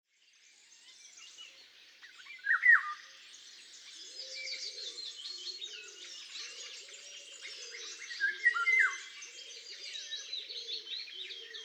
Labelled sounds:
Eurasian Golden Oriole (Oriolus oriolus)
- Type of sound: song
- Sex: male
- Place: Biebrza National Park, Poland
- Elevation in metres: 110
- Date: 2016-05-11 04:48